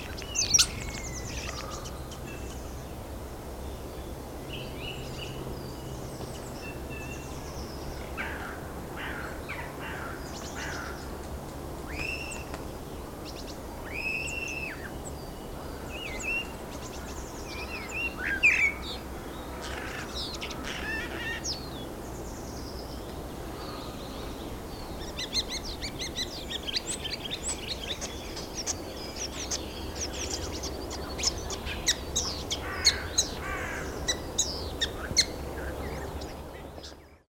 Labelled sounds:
Common Starling (Sturnus vulgaris)